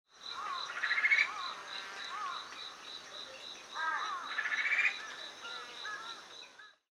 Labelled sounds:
Okinawa Rail (Hypotaenidia okinawae)